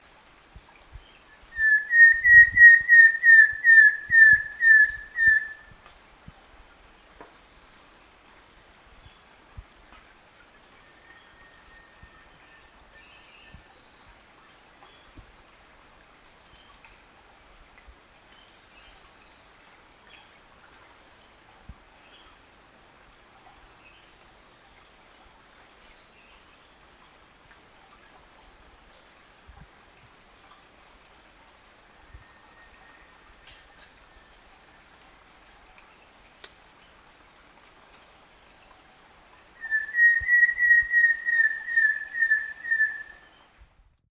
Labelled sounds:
Streak-chested Antpitta (Hylopezus perspicillatus)
- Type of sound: song
- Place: Ibe Igar trail, Nusagandi, Panama
- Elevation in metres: 340
- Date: 2019-02-02 16:30